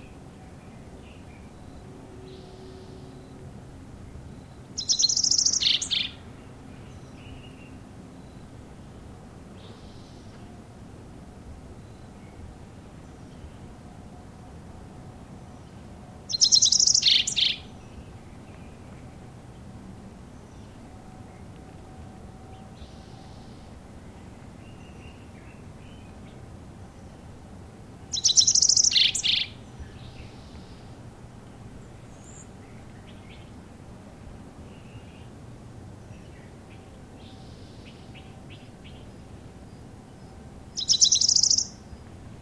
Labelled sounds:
Rufous-crowned Sparrow (Aimophila ruficeps)
- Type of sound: song